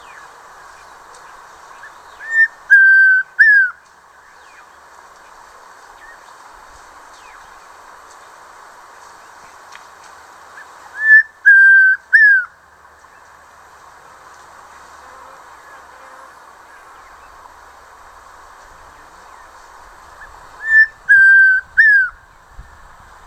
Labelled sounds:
Chestnut-crowned Antpitta (Grallaria ruficapilla)
- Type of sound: song
- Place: San Pablo Province, Cajamarca, Peru
- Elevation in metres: 2000
- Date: 2019-03-18 11:00